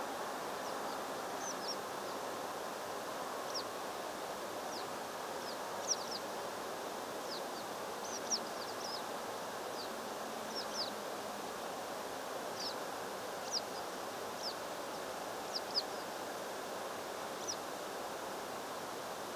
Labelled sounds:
Western Yellow Wagtail (Motacilla flava)
- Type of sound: nocturnal flight call